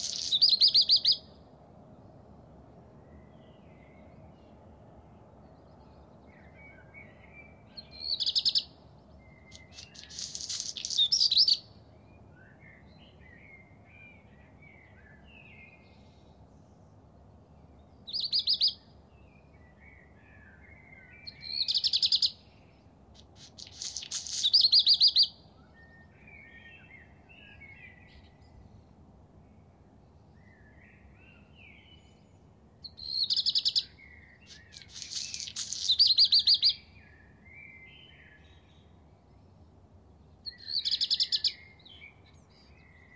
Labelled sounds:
Black Redstart (Phoenicurus ochruros)
- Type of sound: song